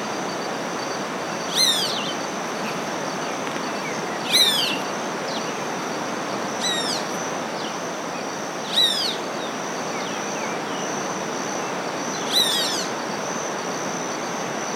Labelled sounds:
Great Kiskadee (Pitangus sulphuratus)
- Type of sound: call